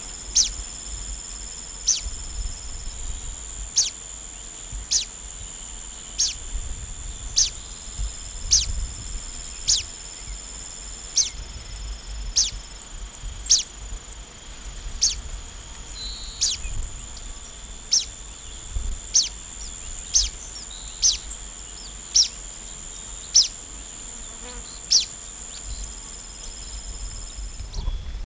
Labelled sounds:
Pale-breasted Spinetail (Synallaxis albescens)
- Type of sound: call